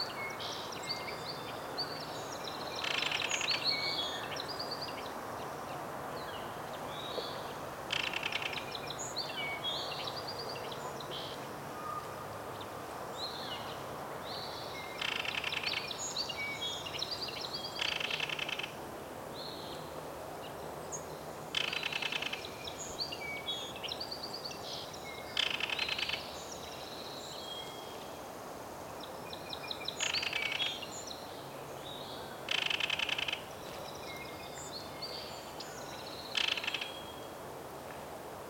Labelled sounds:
Belted Kingfisher (Megaceryle alcyon)
- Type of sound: call